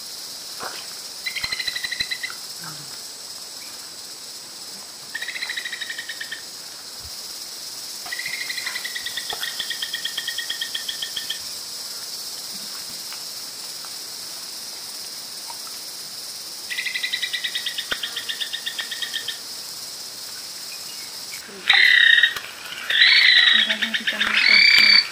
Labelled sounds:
White-eyed Tody-Tyrant (Hemitriccus zosterops)
- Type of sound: song
- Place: Iranduba, Amazonas, Brazil
- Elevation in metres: 40
- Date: 2019-08-04 13:29